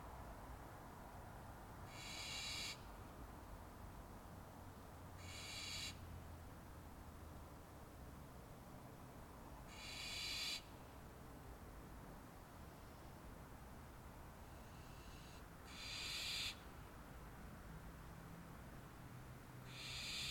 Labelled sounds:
Western Barn Owl (Tyto alba)